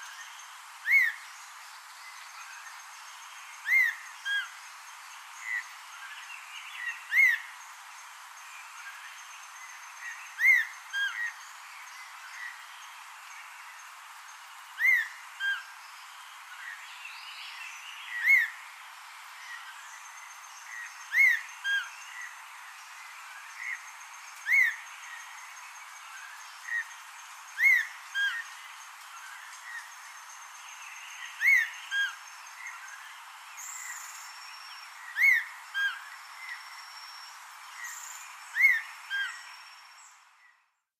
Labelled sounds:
Large-headed Flatbill (Ramphotrigon megacephalum)
- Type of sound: call